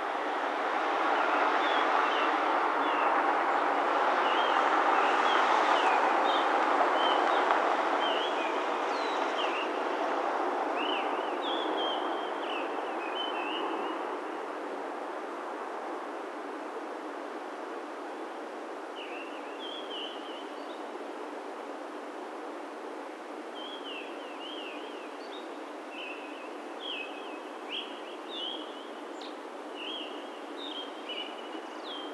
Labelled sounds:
Austral Thrush (Turdus falcklandii)